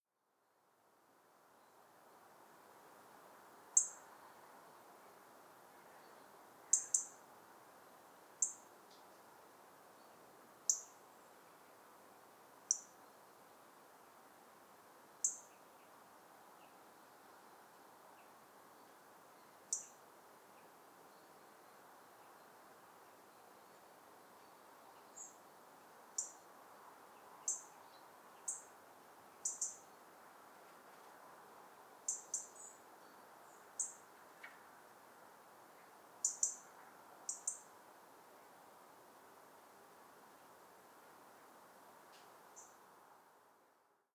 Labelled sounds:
European Robin (Erithacus rubecula)
- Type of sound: call
- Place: Arnhem, Arnhem, Gelderland, Netherlands
- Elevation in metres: 40
- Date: 2016-10-31 07:09